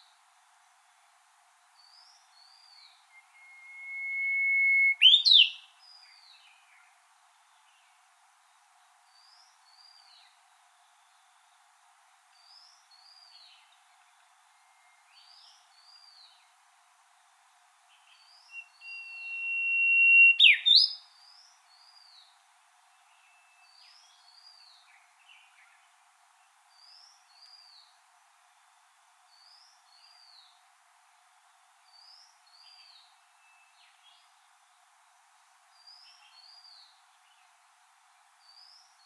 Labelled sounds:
Brown-flanked Bush Warbler (Horornis fortipes)
- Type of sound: song